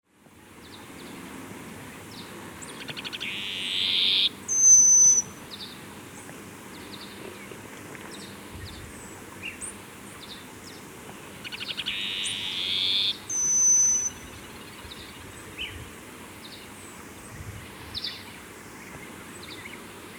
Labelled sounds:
Plain-colored Seedeater (Catamenia inornata)
- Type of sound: song
- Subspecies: minor
- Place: Pichincha: Pasochoa, Ecuador
- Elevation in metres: 2700
- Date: 1993-01-27 10:00